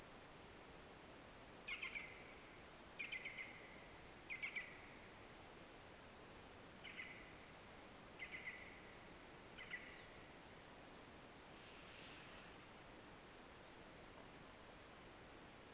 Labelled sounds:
Black Woodpecker (Dryocopus martius)
- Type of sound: call
- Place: Dubrava, Brescki rajon, Brest Region, Belarus
- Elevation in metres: 160
- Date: 2021-10-11 16:32